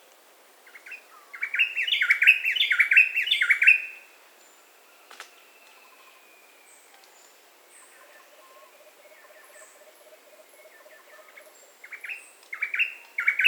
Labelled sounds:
Grey Wren (Cantorchilus griseus)
- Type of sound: song
- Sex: female, male
- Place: Atalaia do Norte, State of Amazonas, Brazil
- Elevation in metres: 80
- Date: 2020-09-20 11:30